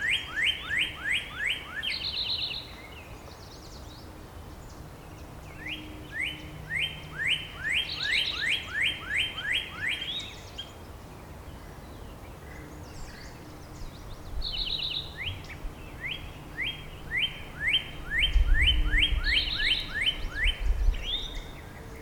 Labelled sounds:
Northern Cardinal (Cardinalis cardinalis)
- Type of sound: song